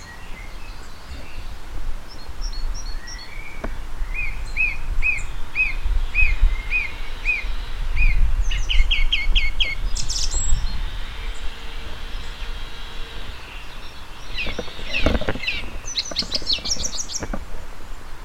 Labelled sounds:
Song Thrush (Turdus philomelos)
- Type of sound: song